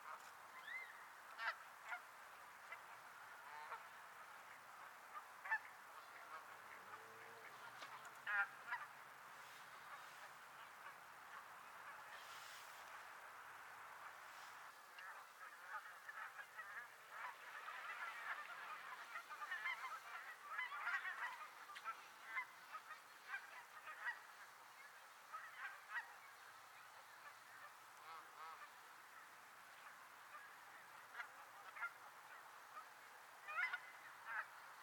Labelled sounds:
Cackling Goose (Branta hutchinsii)